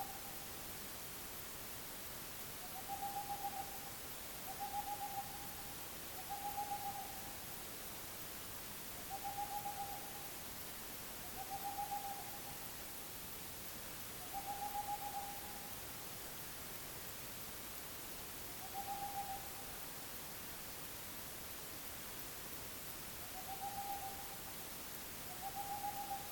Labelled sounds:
Boreal Owl (Aegolius funereus)
- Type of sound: song